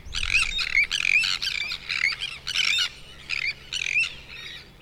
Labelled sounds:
Sandwich Tern (Thalasseus sandvicensis)
- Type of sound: call
- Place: Arrondissement de Quimper (near Fouesnant), Finistere, Brittany, France
- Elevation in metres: 0
- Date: 2022-06-12 09:52